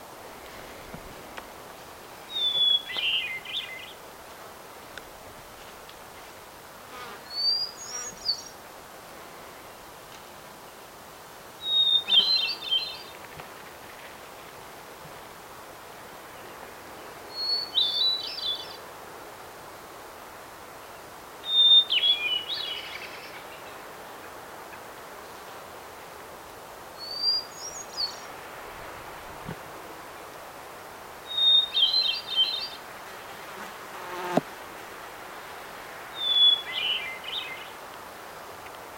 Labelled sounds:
Hermit Thrush (Catharus guttatus)
- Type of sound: song
- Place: Piegan Pass Trail, GNP, Glacier County, Montana, United States
- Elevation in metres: 2200
- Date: 2017-07-09 12:58